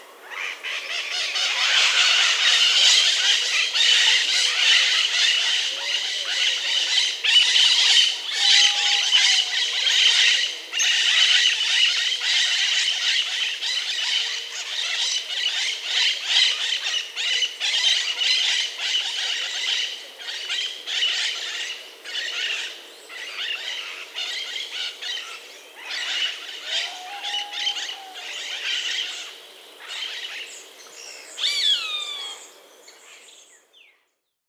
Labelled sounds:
Scarlet-fronted Parakeet (Psittacara wagleri)
- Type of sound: flight call
- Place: Mana Dulce, Cundinamarca, Colombia
- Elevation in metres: 380
- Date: 2020-04-18 08:30
- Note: same birds as XC552742, taking flight